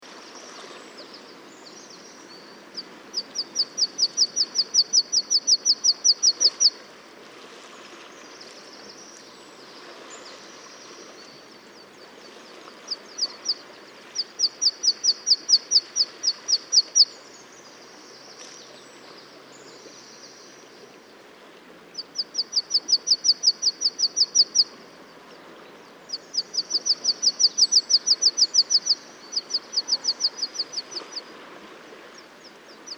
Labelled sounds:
European Rock Pipit (Anthus petrosus)
- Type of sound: song
- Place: Plouezoc'h, Finistere, Brittany, France
- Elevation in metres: 30
- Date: 2014-06-21 07:00